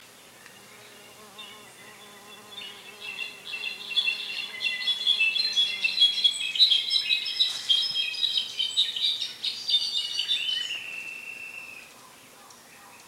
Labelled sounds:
Brown-backed Solitaire (Myadestes occidentalis)
- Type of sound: song
- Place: Cerro de San Juan, Nayarit, Mexico
- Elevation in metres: 1000
- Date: 2002-03-30 06:30
- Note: ID certainty 100%. (Archiv. tape 144 side A track 10 seq. B)